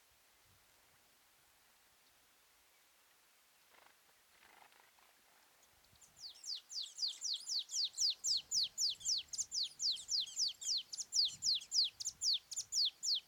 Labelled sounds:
Long-tailed Reed Finch (Donacospiza albifrons)
- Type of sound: song
- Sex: female, male
- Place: Magdalena (near Orobayaya), Iténez, Departamento del Beni, Bolivia
- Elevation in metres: 140
- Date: 2022-01-24 09:16